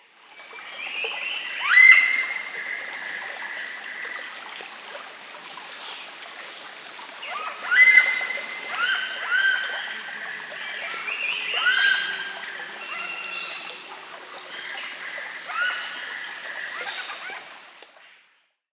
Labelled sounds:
Tickell's Brown Hornbill (Anorrhinus tickelli)
- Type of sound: call
- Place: KM 16-18, Kaengkrachan NP, Thailand
- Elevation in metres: 380
- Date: 2016-04-22 09:00